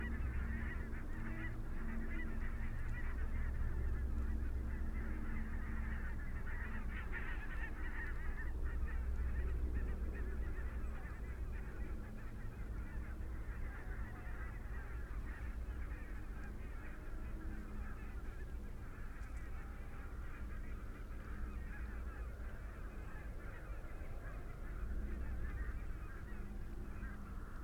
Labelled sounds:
Pink-footed Goose (Anser brachyrhynchus)
- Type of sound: call, flight call
- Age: adult
- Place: Budle Bay, Northumberland, England, United Kingdom
- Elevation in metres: 0
- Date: 2019-11-06 16:42
- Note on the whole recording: Pink-footed geese call ... not filtered ... parabolic ... background noise ... birds coming in to roost ... and Sally the dog ... and Sally the dogs owner ... starts to rain